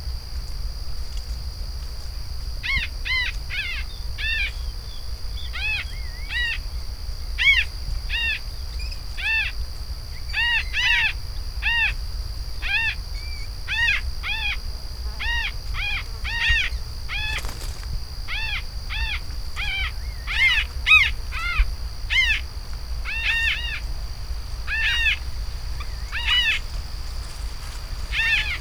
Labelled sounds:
Marsh Antwren (Formicivora acutirostris)